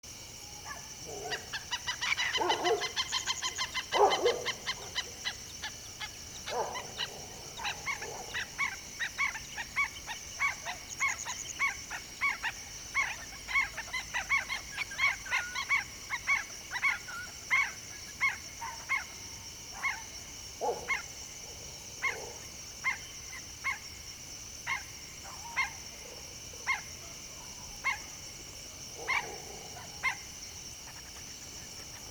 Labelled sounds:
Black-necked Stilt (Himantopus mexicanus)
- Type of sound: call
- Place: Chomes, Puntarenas, Costa Rica
- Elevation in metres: 0
- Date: 2017-01-23 22:30